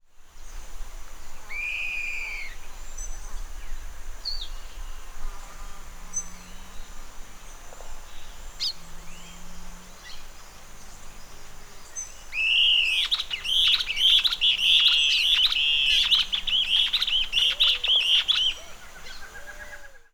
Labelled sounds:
Yellow-bellied Elaenia (Elaenia flavogaster)
- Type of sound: duet
- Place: Monkey Bay Wildlife Sanctuary, Belize
- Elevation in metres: 30
- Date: 2023-04-26 08:01